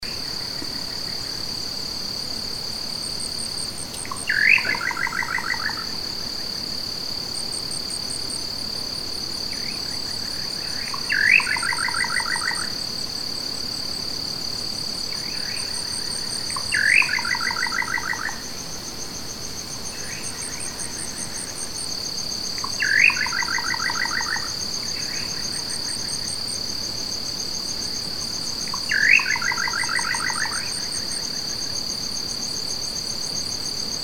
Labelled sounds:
Little Nightjar (Setopagis parvula)
- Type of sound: song
- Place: Santiago del Estero: Destacamento Aybal, PN Copo, Argentina
- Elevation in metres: 160
- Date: 2021-11-12 21:48